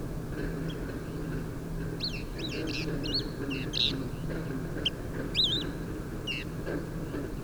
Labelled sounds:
Alder Flycatcher (Empidonax alnorum)
- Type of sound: dawn song
- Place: Township Of Cavan Monaghan (near Millbrook), Peterborough County, Ontario, Canada
- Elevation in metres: 260
- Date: 2023-06-17 04:30